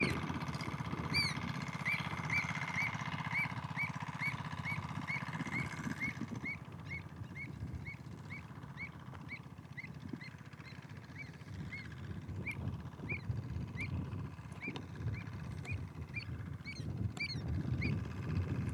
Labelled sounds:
Pied Avocet (Recurvirostra avosetta)
- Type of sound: flight call
- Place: Cabanas de Tavira (near Cabanas), Tavira, Faro, Portugal
- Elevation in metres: 0
- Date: 2019-08-26 12:47